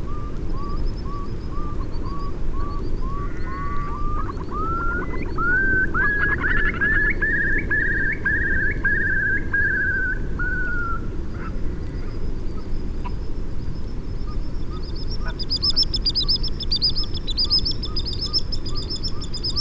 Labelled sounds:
Eurasian Curlew (Numenius arquata)